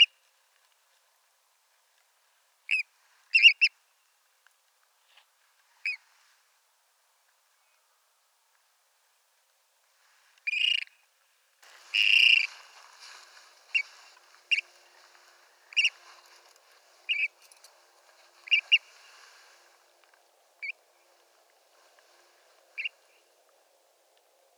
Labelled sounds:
Clark's Grebe (Aechmophorus clarkii)
- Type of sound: call